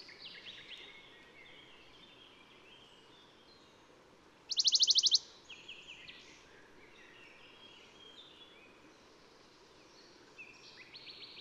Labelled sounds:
Western Bonelli's Warbler (Phylloscopus bonelli)
- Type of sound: song